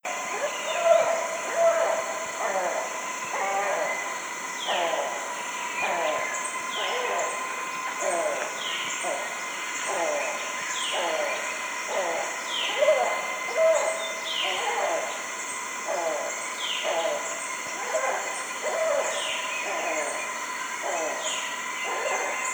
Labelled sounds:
Rufous Hornbill (Buceros hydrocorax)
- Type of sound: call
- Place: Pagbilao Zigzag Road (near Pagbilao), Quezon, Calabarzon, Philippines
- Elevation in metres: 170
- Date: 1985-03-18 10:40
- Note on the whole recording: Two birds in canopy of forest in Quezon NP